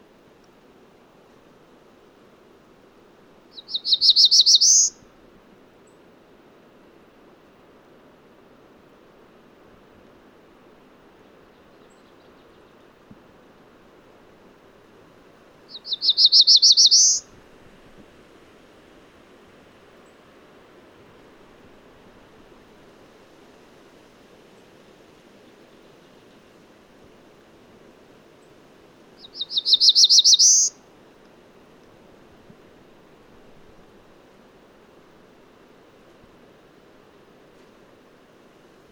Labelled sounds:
Black-throated Blue Warbler (Setophaga caerulescens)
- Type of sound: song